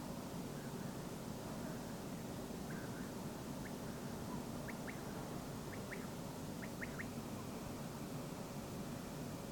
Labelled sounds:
Common Quail (Coturnix coturnix)
- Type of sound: nocturnal flight call
- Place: Moeskroen, Henegouwen, Waals Gewest, Belgium
- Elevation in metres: 30
- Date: 2020-06-16 01:40